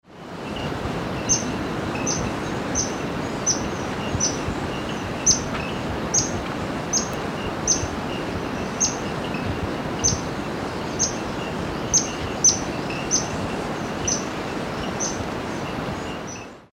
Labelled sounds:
White-browed Spinetail (Hellmayrea gularis)
- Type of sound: call
- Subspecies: gularis
- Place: Pichincha: sw-slope of Volcán Corazon, Ecuador
- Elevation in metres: 3300
- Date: 1995-01-21 06:18